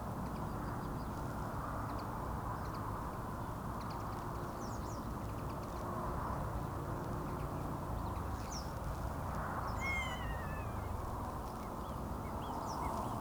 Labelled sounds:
Common Starling (Sturnus vulgaris)